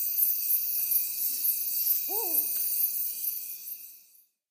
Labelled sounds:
Black-banded Owl (Strix huhula)
- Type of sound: call
- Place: REGUA 'Forest Fragment', RJ, Brazil
- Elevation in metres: 40
- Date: 2015-10-31 22:00